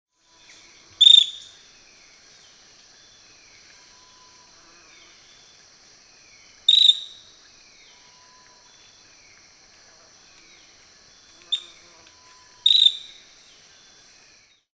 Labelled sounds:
Scale-crested Pygmy Tyrant (Lophotriccus pileatus)
- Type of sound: call
- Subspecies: pileatus
- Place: Wildsumaco, 5km NW Guagua Sumaco, Napo, Ecuador
- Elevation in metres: 1450
- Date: 2011-02-10 9:50